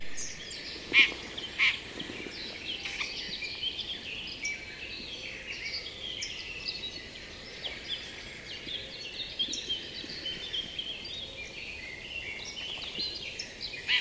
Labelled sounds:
Red-backed Shrike (Lanius collurio)
- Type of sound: alarm call, call, imitation, song
- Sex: female, male
- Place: Grystaviken, Enköping, Uppsala län, Sweden
- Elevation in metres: 0
- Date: 2018-05-28 06:08
- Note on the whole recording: A male shrike sat next to a female shrike, then turned towards her. The event turned into a wild chase, probably involving the two birds, although there were other male birds nearby that may have been involved. At 00:19-00:23 some unusual, upset calls are heard in addition to the regular calls, the two call types probably from two different birds. The regular calls transcended into upset song starting 00:38. Interestingly, the upset song seems to include mimicry of warning calls of other birds and mimicry of other calls signifying an upset state. Mimicry of Marsh tit (Poecile palustris) 00:54?